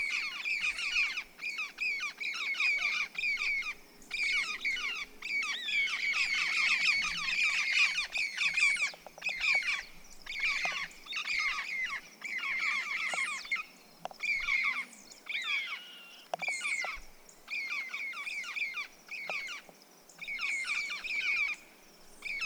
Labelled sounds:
Yellow-faced Parrot (Alipiopsitta xanthops)
- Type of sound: call